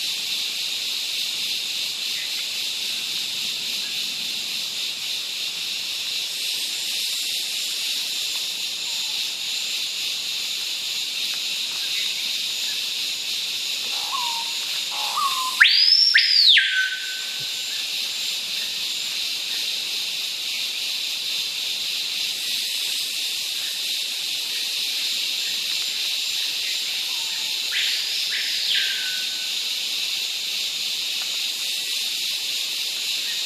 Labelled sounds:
Screaming Piha (Lipaugus vociferans)
- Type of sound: song